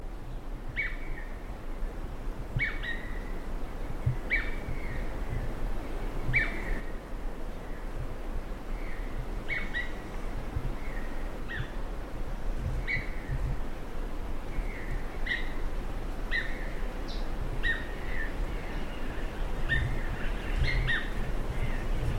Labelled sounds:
Blue Manakin (Chiroxiphia caudata)
- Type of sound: call
- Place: Campeche, Florianópolis, Santa Catarina state, Brazil
- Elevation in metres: 300
- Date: 2014-08-04 13:30